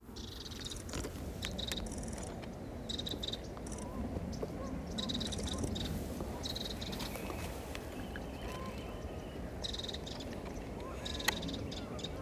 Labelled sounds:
Winter Wren (Troglodytes hiemalis)
- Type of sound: call
- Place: Castaic, Los Angeles County, California, United States
- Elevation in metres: 400
- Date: 2023-12-31 13:30